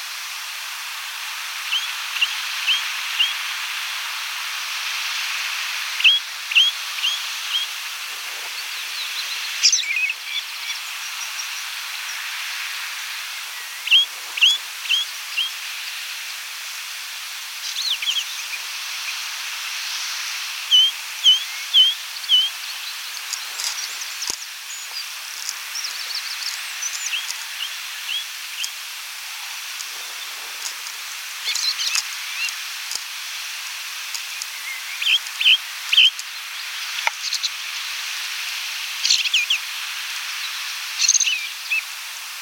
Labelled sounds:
Ring Ouzel (Turdus torquatus)
- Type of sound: song